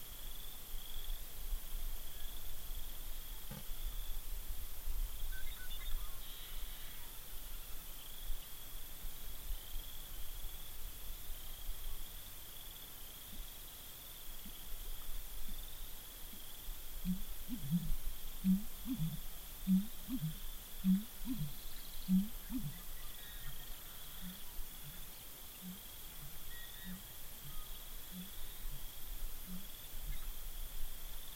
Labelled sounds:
American Bittern (Botaurus lentiginosus)
- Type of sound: pump-er-lunk